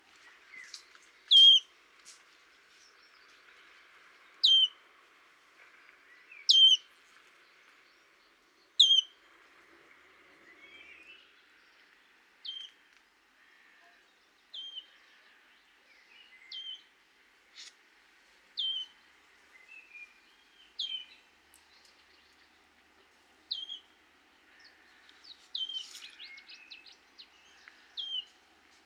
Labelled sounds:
Wood Warbler (Phylloscopus sibilatrix)
- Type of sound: call
- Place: Rogliano, Haute-Corse, Corse, France
- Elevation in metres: 0
- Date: 2023-05-04 09:00